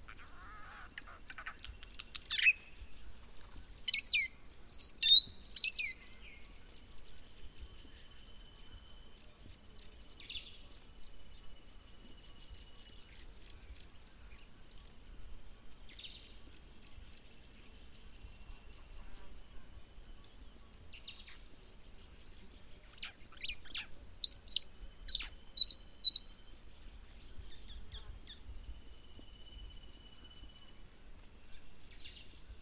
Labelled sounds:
Meyer's Parrot (Poicephalus meyeri)
- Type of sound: call